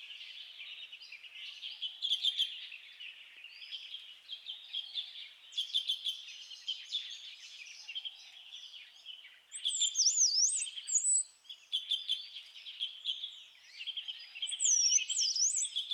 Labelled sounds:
Yellow-browed Warbler (Phylloscopus inornatus)